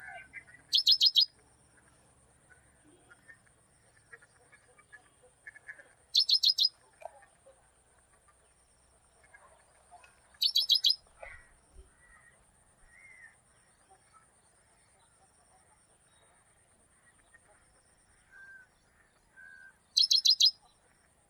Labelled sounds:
Ashy Prinia (Prinia socialis)
- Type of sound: call
- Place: Ernakulam, Ernakulam, Kerala, India
- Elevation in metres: 0
- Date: 2015-08-30 09:00